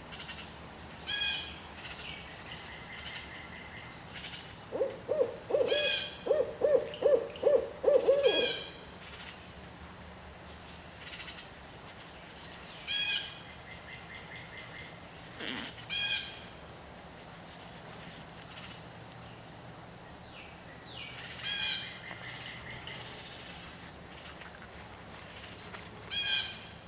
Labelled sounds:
Barred Owl (Strix varia)
- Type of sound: call